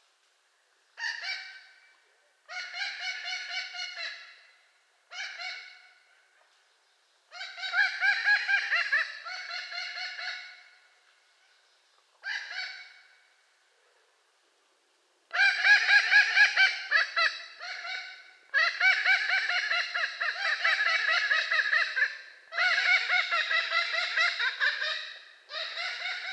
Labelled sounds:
Thick-billed Parrot (Rhynchopsitta pachyrhyncha)
- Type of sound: call